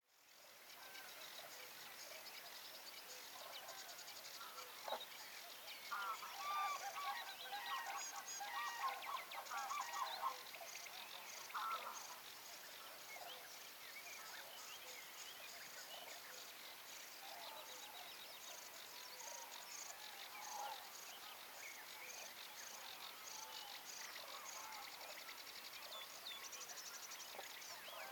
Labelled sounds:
Common Crane (Grus grus)
- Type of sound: call, duet, flight call
- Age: adult
- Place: Skåraviken, Nyköping Municipality, Södermanlands län, Sweden
- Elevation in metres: 20
- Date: 2022-06-07